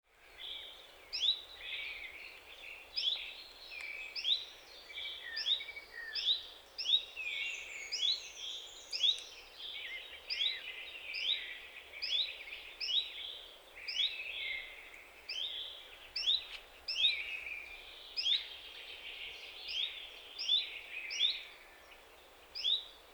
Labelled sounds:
Common Chiffchaff (Phylloscopus collybita)
- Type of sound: call
- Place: Gmina Iłowo-Osada (near Iłowo-Osada), działdowski, warmińsko-mazurskie, Poland
- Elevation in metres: 140
- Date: 2014-05-09 05:30